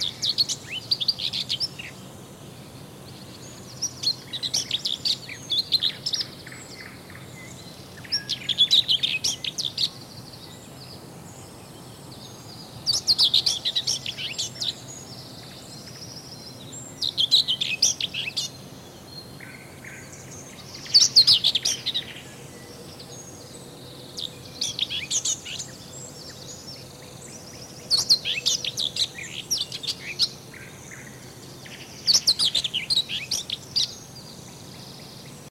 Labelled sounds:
Common Whitethroat (Curruca communis)
- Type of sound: song